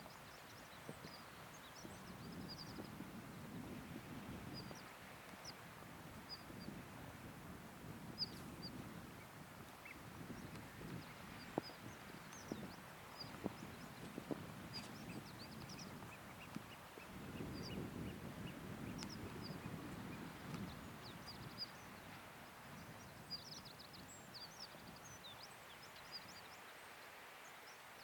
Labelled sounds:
Northern Wheatear (Oenanthe oenanthe)
- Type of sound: alarm call